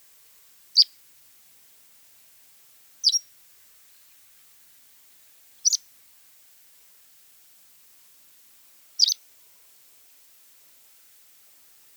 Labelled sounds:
Horned Lark (Eremophila alpestris)